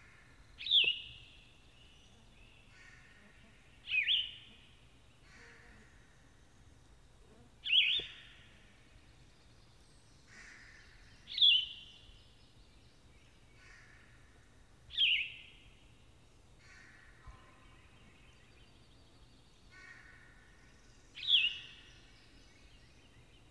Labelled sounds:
Yellow-throated Vireo (Vireo flavifrons)
- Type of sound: song